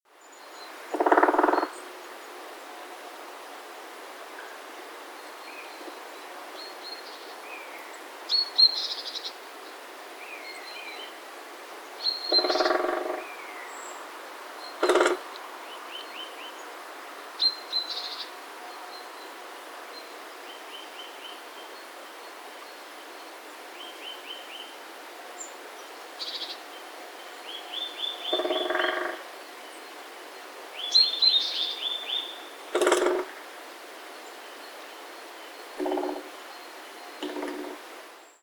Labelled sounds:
Great Spotted Woodpecker (Dendrocopos major)
- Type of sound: drumming
- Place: Riesewohld, Dithmarschen, Schleswig-Holstein, Germany
- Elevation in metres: 11
- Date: 2011-02-18
- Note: at the rim of a mixed dedicuous forest